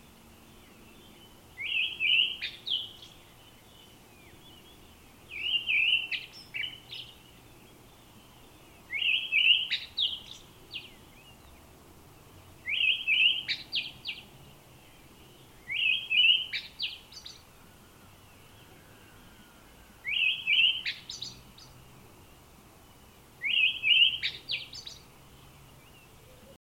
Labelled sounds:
Olive Thrush (Turdus olivaceus)
- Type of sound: song